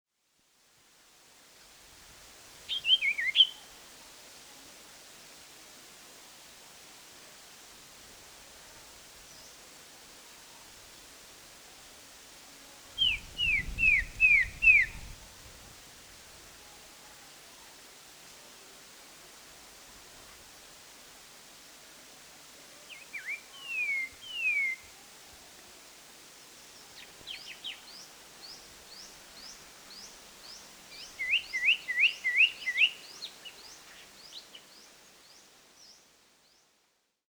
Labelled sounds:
Common Iora (Aegithina tiphia)
- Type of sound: song
- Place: Cat Tien National Park, Cochinchina, Vietnam
- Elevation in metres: 370